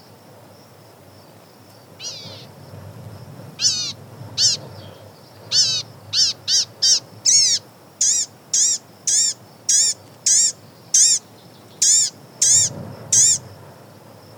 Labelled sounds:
Blue-grey Gnatcatcher (Polioptila caerulea)
- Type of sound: call